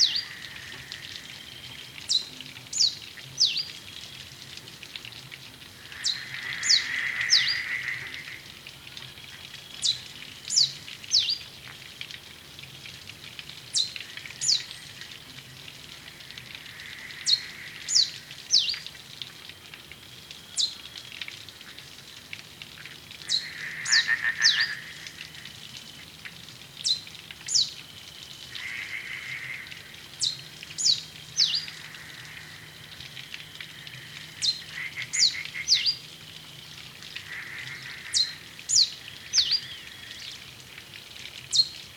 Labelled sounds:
Santa Marta Brushfinch (Atlapetes melanocephalus)
- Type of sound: song